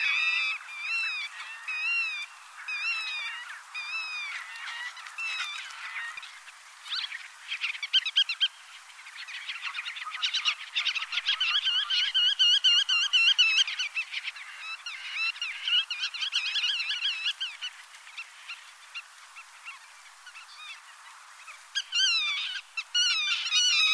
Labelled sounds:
Black-tailed Godwit (Limosa limosa)
- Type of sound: flight call